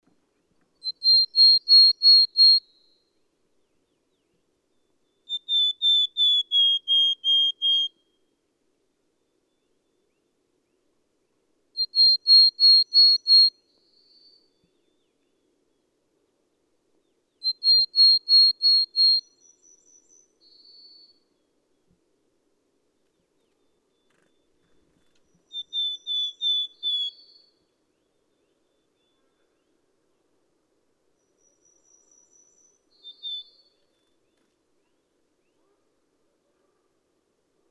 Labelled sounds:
Willow Tit (Poecile montanus)
- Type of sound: song
- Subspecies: baicalensis
- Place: Chuluut Gol, Mongolia
- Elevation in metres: 2240
- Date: 2013-05-24 05:18